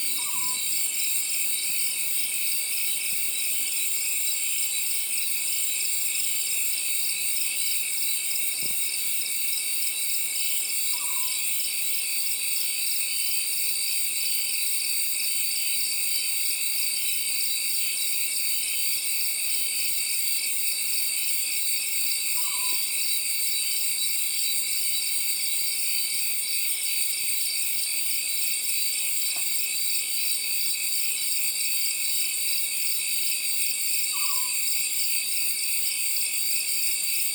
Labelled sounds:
African Scops Owl (Otus senegalensis)
- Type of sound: call